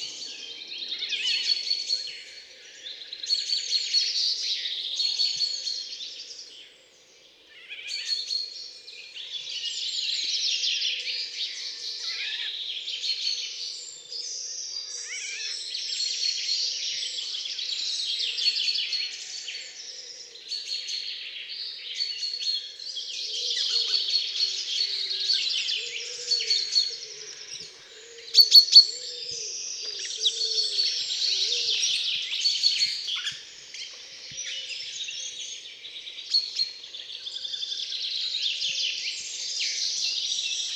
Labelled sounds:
Eurasian Golden Oriole (Oriolus oriolus)